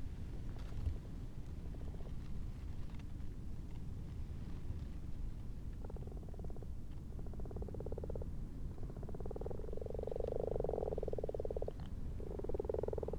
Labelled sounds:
Common Frog (Rana temporaria)
- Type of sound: advertisement call